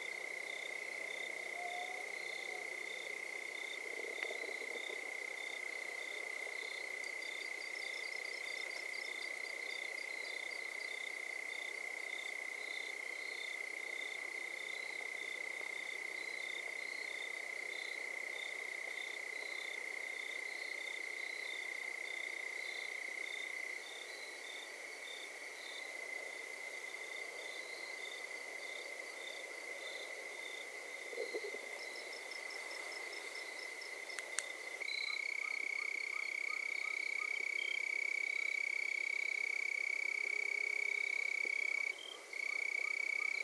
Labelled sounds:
Eastern Screech Owl (Megascops asio)
- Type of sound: song